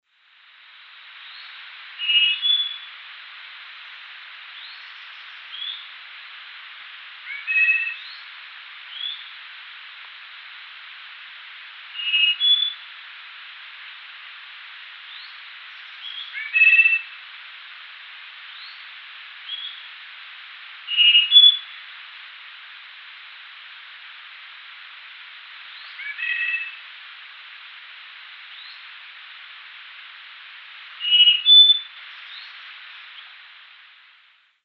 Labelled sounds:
Speckled Nightingale-Thrush (Catharus maculatus)
- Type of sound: song
- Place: Acambuco, Tartagal, Salta, Argentina
- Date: 2005-02-07